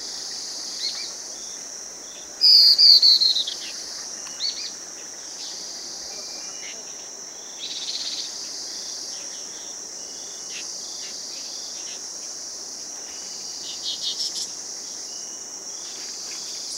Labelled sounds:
Nepal Fulvetta (Alcippe nipalensis)
- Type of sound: call